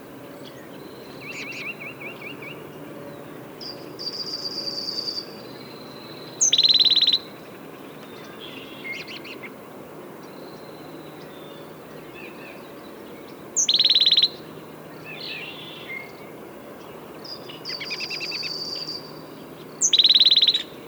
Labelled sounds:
Oak Titmouse (Baeolophus inornatus)
- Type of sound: song